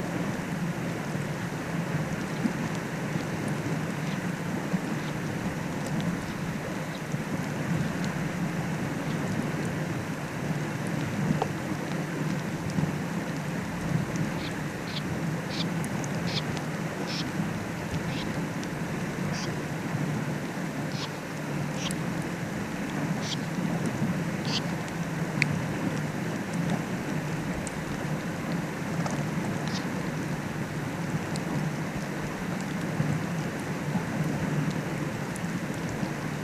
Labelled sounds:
Common Snipe (Gallinago gallinago)
- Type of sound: nocturnal flight call
- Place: Ireland (near Ballyvoge), Cork, County Cork, Ireland
- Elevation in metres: 50
- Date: 2021-09-08 03:00